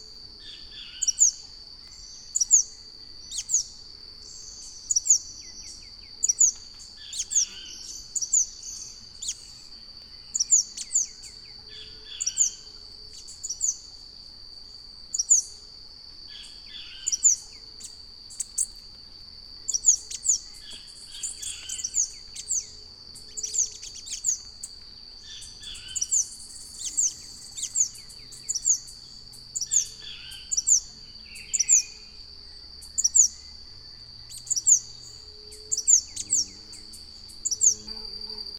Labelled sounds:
Chestnut-vented Conebill (Conirostrum speciosum)
- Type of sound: song